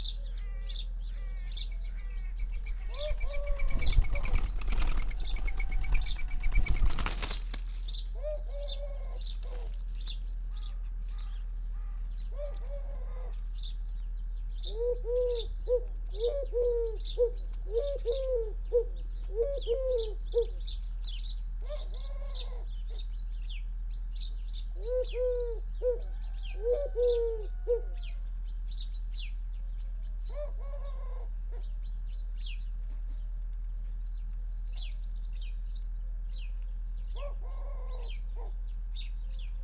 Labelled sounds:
Eurasian Collared Dove (Streptopelia decaocto)
- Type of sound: call, flight call, song
- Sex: female, male
- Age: adult
- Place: Ryedale District, (near Helperthorpe), North Yorkshire, England, United Kingdom
- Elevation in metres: 80
- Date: 2021-02-12 07:54
- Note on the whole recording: Collared dove call ... dpa 4060s to clipped to twigs to Zoom H5 ... taken from extended recording ... background noise ... pair of birds close to nest site